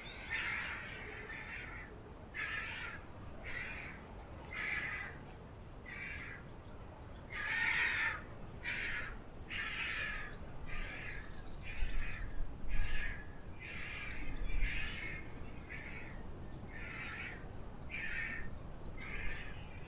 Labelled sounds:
Griffon Vulture (Gyps fulvus)